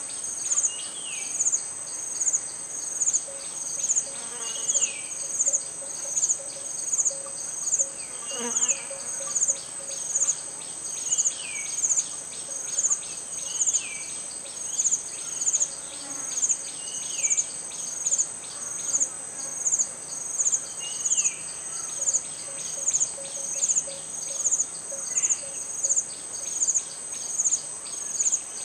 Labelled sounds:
Puff-throated Babbler (Pellorneum ruficeps)
- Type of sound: call